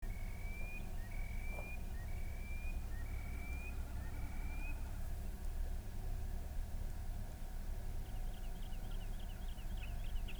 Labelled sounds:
Common Snipe (Gallinago gallinago)
- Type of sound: song
- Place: Purovsky District, Yamalo-Nenets Autonomous Okrug, Russian Federation
- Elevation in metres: 110
- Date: 2018-06-09 19:00
- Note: Sings its tail on the fly